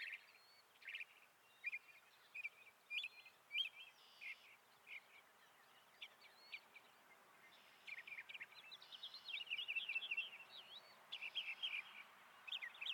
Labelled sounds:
Northern Mockingbird (Mimus polyglottos)
- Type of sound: song